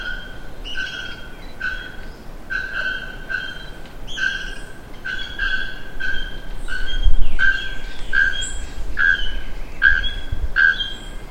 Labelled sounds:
Bare-throated Bellbird (Procnias nudicollis)
- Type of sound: song
- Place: Resende, Rio de Janeiro, Brazil
- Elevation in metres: 800
- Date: 2015-09-07 07:48